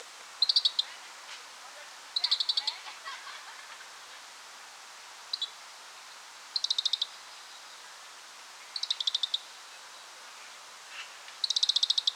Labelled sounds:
Grey-capped Greenfinch (Chloris sinica)
- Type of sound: song
- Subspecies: sinica
- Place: 园博园, Beijing, Beijing, China
- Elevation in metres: 70
- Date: 2023-04-02 16:00